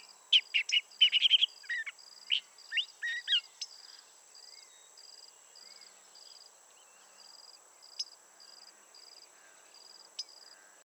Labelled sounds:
Crissal Thrasher (Toxostoma crissale)